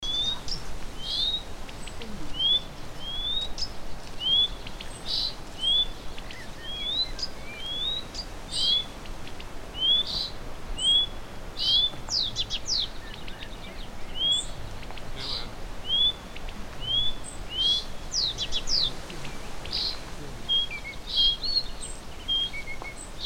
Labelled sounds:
Blyth's Reed Warbler (Acrocephalus dumetorum)
- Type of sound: song
- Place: Great Britain (near Barton-upon-Humber), North Lincolnshire, England, United Kingdom
- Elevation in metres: 0
- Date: 2020-06-07 12:00